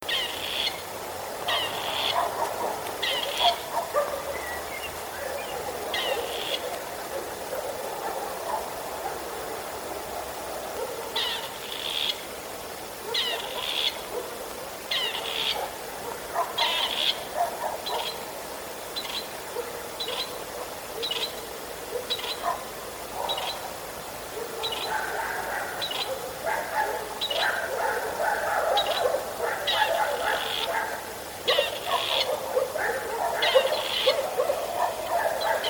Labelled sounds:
Grey Partridge (Perdix perdix)
- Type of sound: call, song
- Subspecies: perdix
- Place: Kuligow, Mazowieckie region, Poland
- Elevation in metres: 60
- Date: 2009-04-06